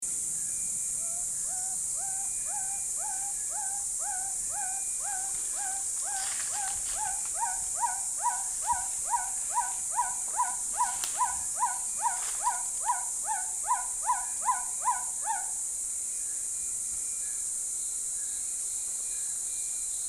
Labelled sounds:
Black-tailed Trogon (Trogon melanurus)
- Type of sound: song
- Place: El Paujil ProAves reserve, Colombia
- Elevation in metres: 250